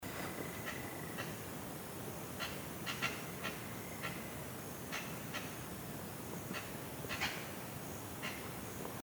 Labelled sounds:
Brown-mandibled Aracari (Pteroglossus mariae)
- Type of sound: call
- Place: Rio Tupana, AM, Brazil
- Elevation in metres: 20
- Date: 2018-10-02 08:00